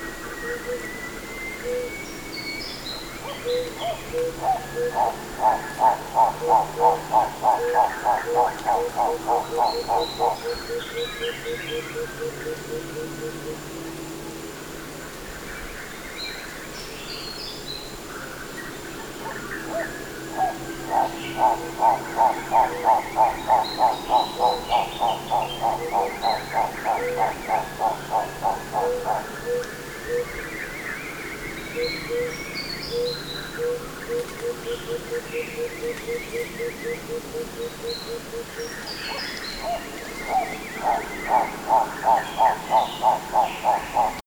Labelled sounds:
Fischer's Turaco (Tauraco fischeri)
- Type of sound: song